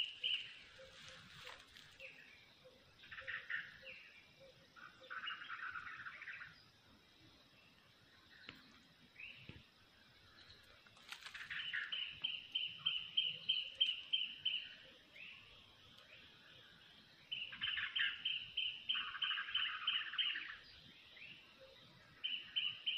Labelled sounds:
Black-headed Apalis (Apalis melanocephala)
- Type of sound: song